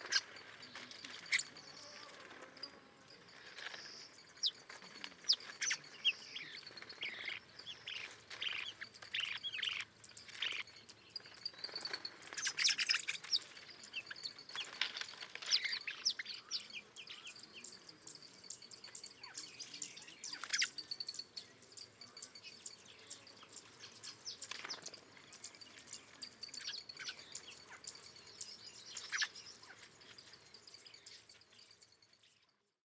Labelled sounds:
Sakalava Weaver (Ploceus sakalava)
- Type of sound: call